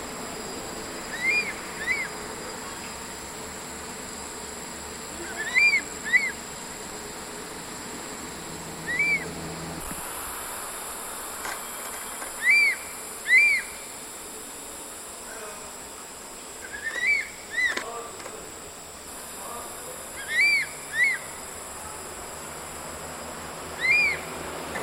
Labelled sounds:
Crested Serpent Eagle (Spilornis cheela)
- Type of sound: call
- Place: Rafflesia Information Centre, Crocker Range, Sabah, Borneo, Malaysia
- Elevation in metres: 1400
- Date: 2013-08-15 09:30
- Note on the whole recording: After checking with James Eaton it's a Crested. Doh! Original comment below: A very dark bird that has the look of a Mountain Serpent Eagle but doesn't sound quite right. Not 100% on this one as there have been reports of both here. Any comments welcome